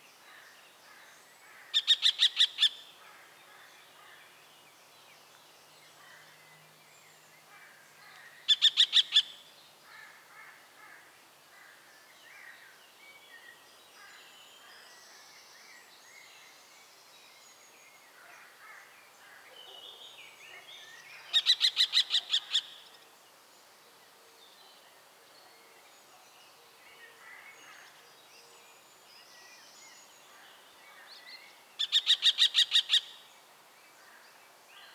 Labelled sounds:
Common Kestrel (Falco tinnunculus)
- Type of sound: alarm call